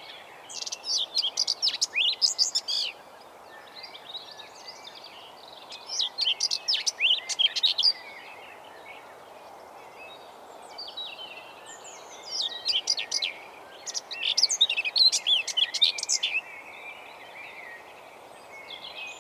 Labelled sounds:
Common Whitethroat (Curruca communis)